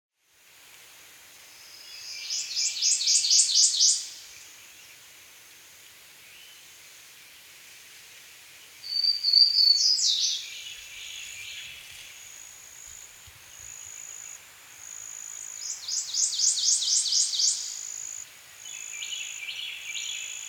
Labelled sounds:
Prothonotary Warbler (Protonotaria citrea)
- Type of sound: song
- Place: Apalachicola National Forest eastern section, Wakulla County, Florida, United States
- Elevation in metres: 20
- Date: 2012-04-15 16:11